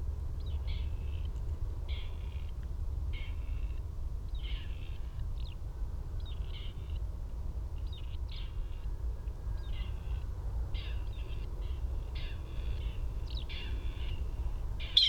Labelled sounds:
Grey Partridge (Perdix perdix)
- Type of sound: call